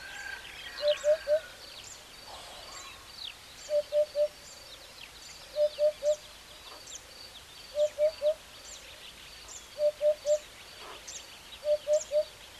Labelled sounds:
Eurasian Hoopoe (Upupa epops)
- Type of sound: song